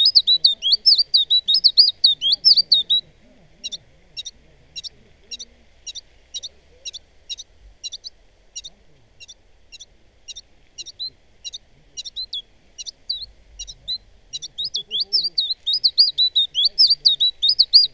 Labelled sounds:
Common Chiffchaff (Phylloscopus collybita)
- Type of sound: song